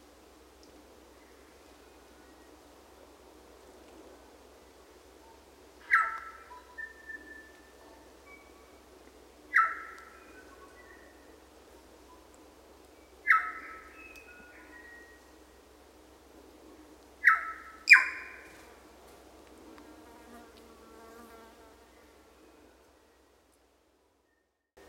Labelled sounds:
New Zealand Bellbird (Anthornis melanura)
- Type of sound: call